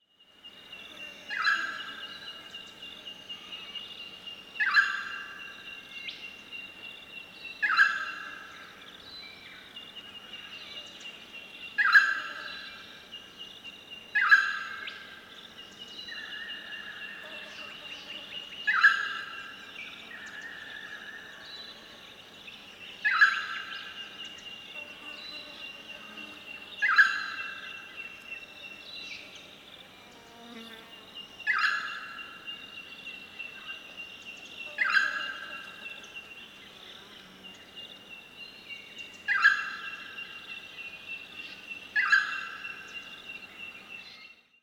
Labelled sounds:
Noisy Friarbird (Philemon corniculatus)
- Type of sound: call
- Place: Coorongooba campground, Wollemi NP, New South Wales, Australia
- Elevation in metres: 280
- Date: 2013-10-25 07:00